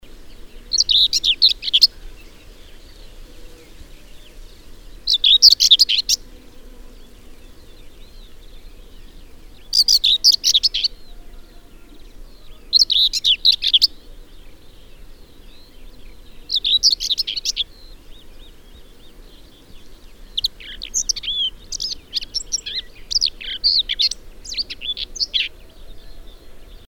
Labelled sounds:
Common Whitethroat (Curruca communis)
- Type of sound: song
- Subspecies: volgensis
- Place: Janowica village, Poland
- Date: 2010-05-09 11:00